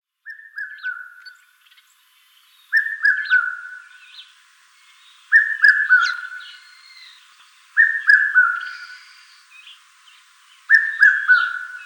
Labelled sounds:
Red-chested Cuckoo (Cuculus solitarius)
- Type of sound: call
- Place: City of Matlosana, Southern DC, North West, South Africa
- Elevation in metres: 1400
- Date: 2020-11-07 09:00